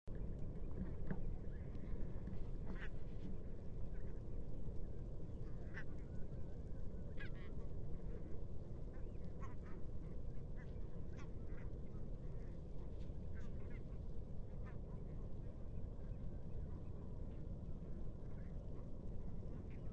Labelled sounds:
Barnacle Goose (Branta leucopsis)
- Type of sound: call
- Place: Banck's polder, Schiermonnikoog, Netherlands
- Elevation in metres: 0
- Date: 2009-01-02 11:22
- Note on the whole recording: group feeding quietly, unalarmed